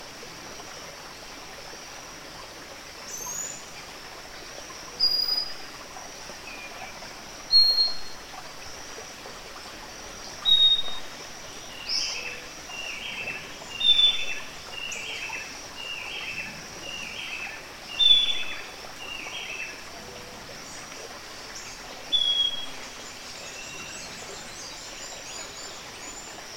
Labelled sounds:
Southern Nightingale-Wren (Microcerculus marginatus)
- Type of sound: song
- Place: Hotel Tinamú Birding Nature Reserve, Colombia
- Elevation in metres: 1000
- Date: 2016-02-18 07:00
- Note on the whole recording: understory/ground-near small creek-secondary growth-overcast morning